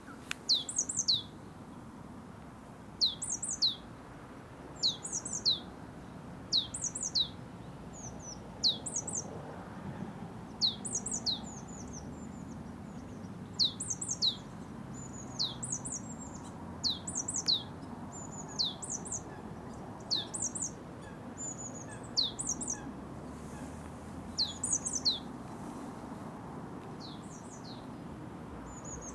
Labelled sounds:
Great Tit (Parus major)
- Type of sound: call
- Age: adult
- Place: Regionalverband Saarbrücken (near Völklingen), Saarland, Germany
- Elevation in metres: 190
- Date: 2022-02-13 16:30